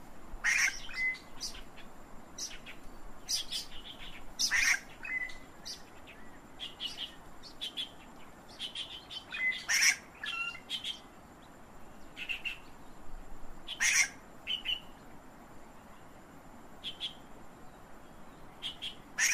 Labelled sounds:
Grey Treepie (Dendrocitta formosae)
- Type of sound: call